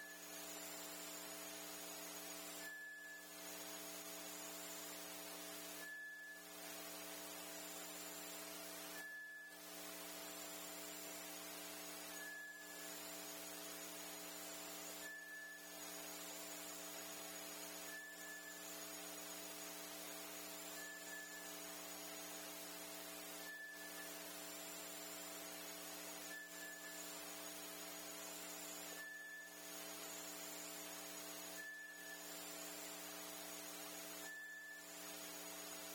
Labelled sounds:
Cinereous Tinamou (Crypturellus cinereus)
- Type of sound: song